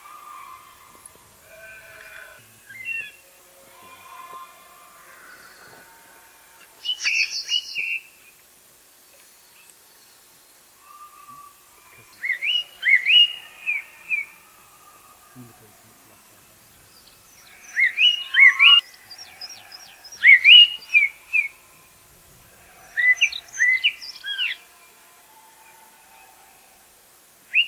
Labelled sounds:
Kessler's Thrush (Turdus kessleri)
- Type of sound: song